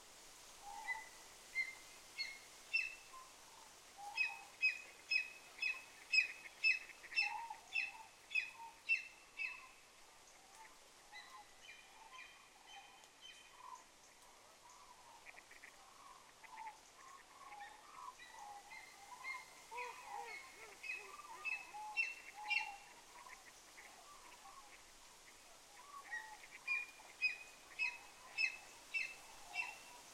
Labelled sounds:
Greater Spotted Eagle (Clanga clanga)
- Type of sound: call